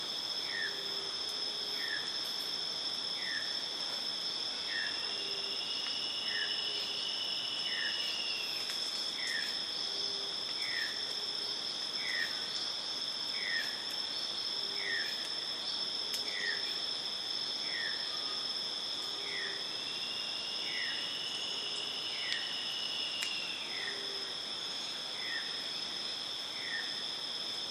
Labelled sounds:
Channel-billed Toucan (Ramphastos vitellinus)
- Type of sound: song
- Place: Fazenda São Miguel, Itajá, Goiás, Brazil
- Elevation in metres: 550
- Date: 2023-10-20 7:22